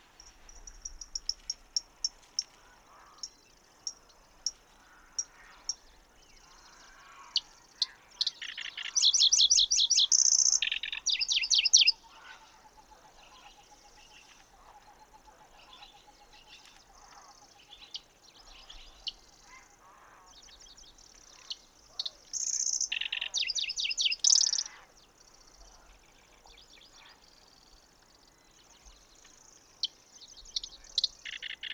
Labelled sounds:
Pallas's Grasshopper Warbler (Helopsaltes certhiola)
- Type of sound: song